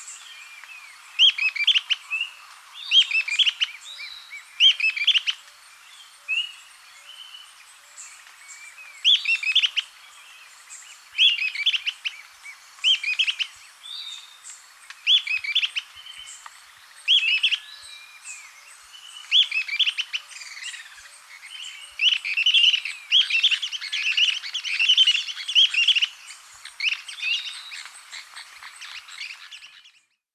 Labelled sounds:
Sooty-headed Tyrannulet (Phyllomyias griseiceps)
- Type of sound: song